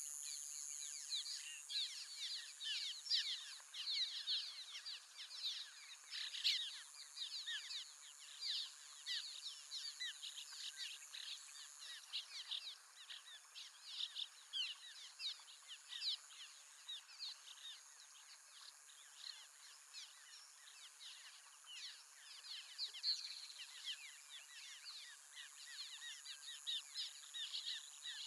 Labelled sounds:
American Cliff Swallow (Petrochelidon pyrrhonota)
- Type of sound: call